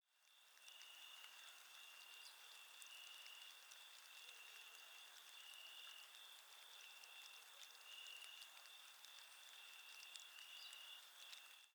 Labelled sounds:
Ortolan Bunting (Emberiza hortulana)
- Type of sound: nocturnal flight call
- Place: Sakhalvasho, Adjara, Georgia
- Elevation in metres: 340
- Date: 2021-09-09 21:30